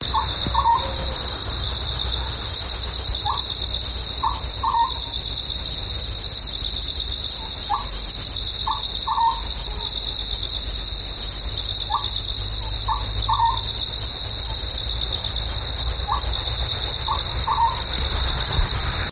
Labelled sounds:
Oriental Scops Owl (Otus sunia)
- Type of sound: call
- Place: Nilgala, Uva Province, Sri Lanka
- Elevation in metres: 180
- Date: 2020-04-08 09:00